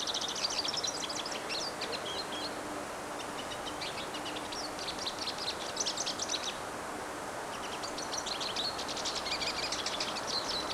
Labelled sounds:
Black-chinned Siskin (Spinus barbatus)
- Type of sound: song